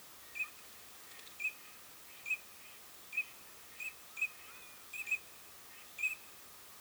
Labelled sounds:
Eurasian Teal (Anas crecca)
- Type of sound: call
- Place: Suedsee, Laupheim, Biberach, Tübingen, Baden-Württemberg, Germany
- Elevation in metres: 500
- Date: 2023-12-13 08:03